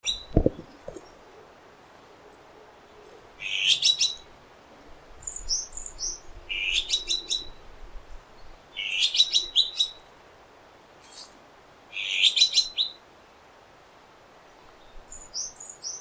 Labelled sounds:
Azure-winged Magpie (Cyanopica cyanus)
- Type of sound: call
- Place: Kasai Rinkai Park, Japan
- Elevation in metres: 10
- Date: 2019-04-05 13:00
- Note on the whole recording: Recorded with my ZOOM H5 Handy Recorder. High pass filter applied in Audacity I spent most of the time in the park trying to get pictures of the birds, but I only came up with a few bad pictures. Nothing worth showing here